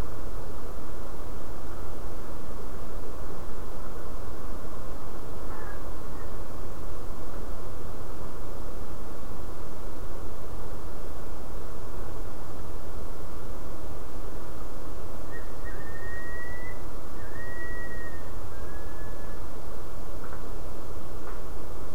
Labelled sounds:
Western Striolated Puffbird (Nystalus obamai)
- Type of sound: song